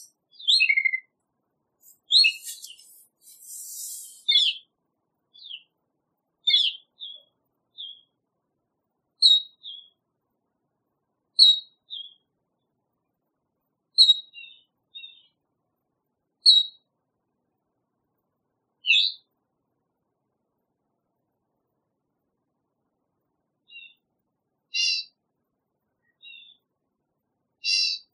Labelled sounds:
Northern Mockingbird (Mimus polyglottos)
- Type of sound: call
- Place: Reserve Township (near Pittsburgh), Allegheny County, Pennsylvania, United States
- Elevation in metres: 220
- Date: 2019-04-25 02:00
- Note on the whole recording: Principal bird 30' from my window, in riverbank tree. Distance of 2nd bird unknown. Urban location with considerable & consistent background hum; noise between calls was sampled & suppressed w/Audacity